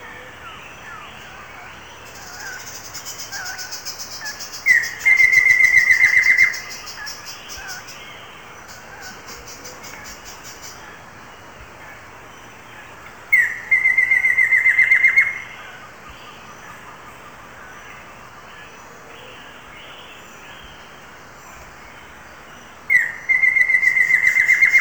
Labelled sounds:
Mayan Antthrush (Formicarius moniliger)
- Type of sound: song